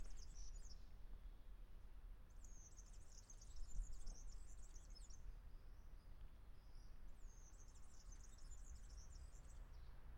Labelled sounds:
European Serin (Serinus serinus)
- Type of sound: song
- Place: Göttingen (near Bad Sachsa), Niedersachsen, Germany
- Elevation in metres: 340
- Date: 2019-07-23 20:30